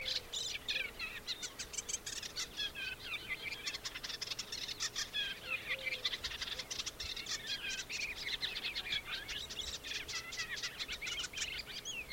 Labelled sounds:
Eastern Olivaceous Warbler (Iduna pallida)
- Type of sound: song
- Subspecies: reiseri
- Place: Province de Ouarzazate, Drâa-Tafilalet, Morocco
- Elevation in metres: 1100
- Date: 2017-04-08 08:00